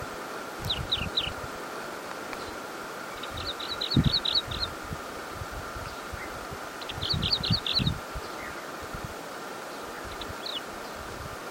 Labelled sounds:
Sulphur-bellied Warbler (Phylloscopus griseolus)
- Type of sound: song
- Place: Lahaul And Spiti, Himachal Pradesh, India
- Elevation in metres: 3900
- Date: 2014-06-25 10:00